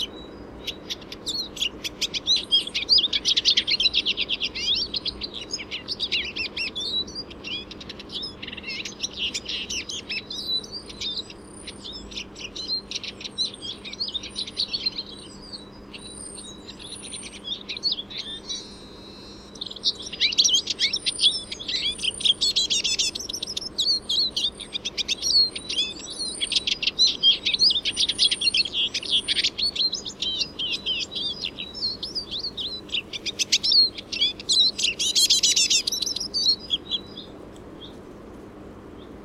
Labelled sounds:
Eurasian Siskin (Spinus spinus)
- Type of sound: song